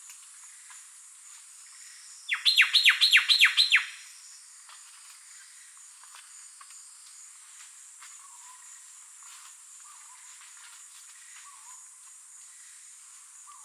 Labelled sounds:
Ecuadorian Cacique (Cacicus sclateri)
- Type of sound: song